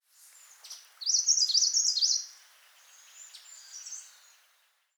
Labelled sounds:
Davison's Leaf Warbler (Phylloscopus intensior)
- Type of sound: song
- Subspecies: muleyitensis
- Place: KM 34.5 Trail, Doi Inthanon National Park, Thailand
- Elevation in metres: 1600
- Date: 2021-12-28 10:00